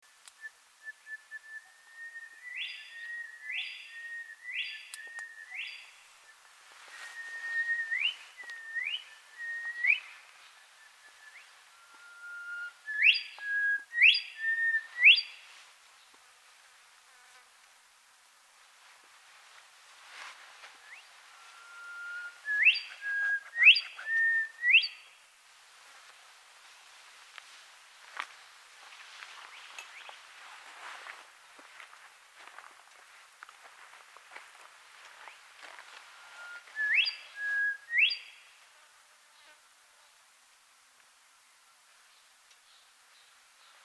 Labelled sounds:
Gilbert's Whistler (Pachycephala inornata)
- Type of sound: song
- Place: Gluepot, SA, Australia
- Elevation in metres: 75
- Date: 2009-10-31